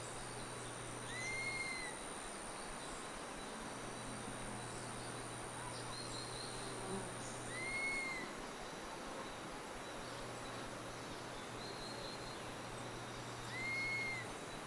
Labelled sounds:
Dusky-capped Flycatcher (Myiarchus tuberculifer)
- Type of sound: call
- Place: Alajuela, Provincia de Alajuela, Costa Rica
- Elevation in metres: 950
- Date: 2018-11-27 12:00
- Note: +20dB, ME66 + ZOOM H5